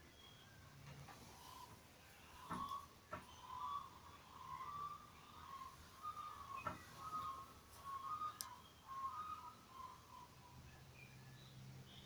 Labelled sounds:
Channel-billed Cuckoo (Scythrops novaehollandiae)